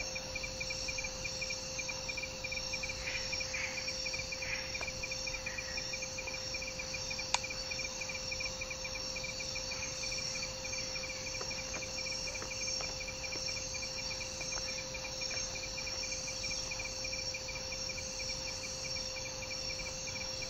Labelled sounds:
Osteocephalus oophagus